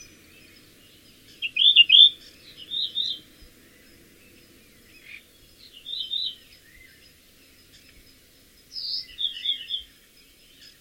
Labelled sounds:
Firethroat (Calliope pectardens)
- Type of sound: song